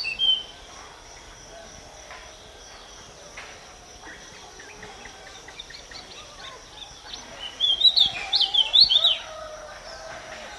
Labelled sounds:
Ashy-bellied White-eye (Zosterops citrinella)
- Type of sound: song